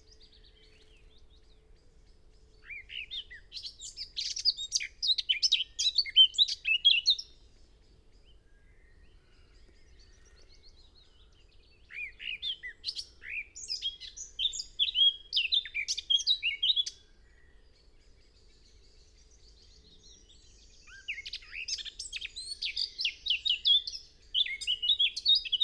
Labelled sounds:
Eurasian Blackcap (Sylvia atricapilla)
- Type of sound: song